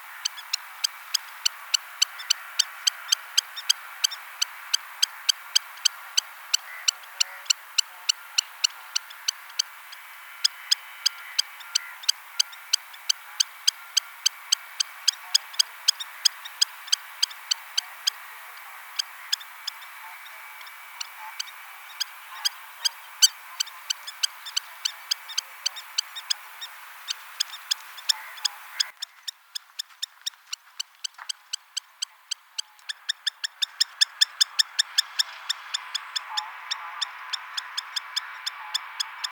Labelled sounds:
Spur-winged Lapwing (Vanellus spinosus)